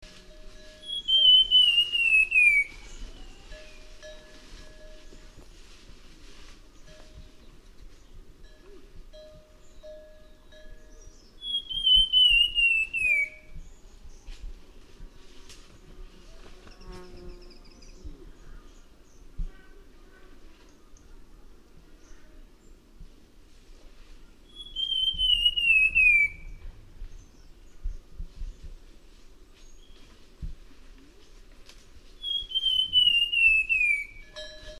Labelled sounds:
Grey Sibia (Heterophasia gracilis)
- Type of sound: song
- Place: Khonoma Village, Nagaland, India
- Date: 2005-12-25